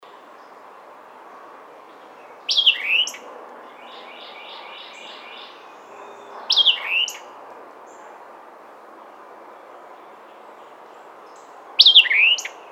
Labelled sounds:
White-eyed Vireo (Vireo griseus)
- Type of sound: song
- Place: Oxford, Lafayette County, Mississippi, United States
- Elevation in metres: 90
- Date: 2016-05-14 07:30
- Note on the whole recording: Natural sound. Bird singing from lower branches of a tree just inside the forest edge at the NW corner of the grounds. Switches song type during the recording. 29-acre estate centrally located in Oxford, MS consisting of antebellum home surrounded by lawns and adjacent forest. Privet hedges and small thickets divide the grounds into distinct lawn units. Bordered on all sides by mature oak-hickory forest. Forest edge consists of oak spp, hickory spp, red cedar, mulberry, with understory along the edge dominated by privet (Ligustrum sp.). Grounds around the house include isolated trees and manicured hedges. A path from the end of the parking area leads northward ~1 km through the forest to the northern edge of the property abutting the University of Mississippi campus Edited in Adobe Audition. Butterworth high-pass filter, order 3, cutoff frequency 800 Hz Fostex FR-2 digital recorder with Sennheiser microphone and Telinga pro 22" parabolic reflector